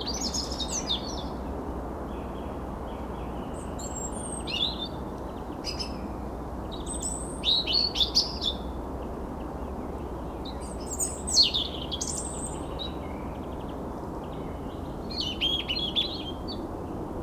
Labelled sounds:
European Robin (Erithacus rubecula)
- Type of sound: song